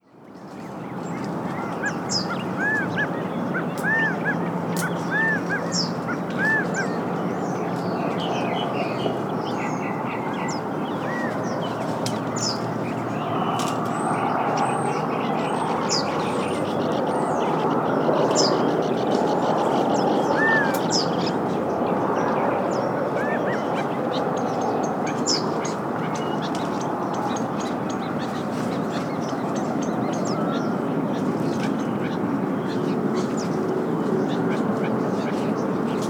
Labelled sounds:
Gambel's Quail (Callipepla gambelii)
- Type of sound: call, song
- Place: Cattle Call Park, Brawley, Imperial County, California, United States
- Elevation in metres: -50
- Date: 2017-02-15 8:01
- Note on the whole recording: G. Quail deep in thicket, singing and calling while foraging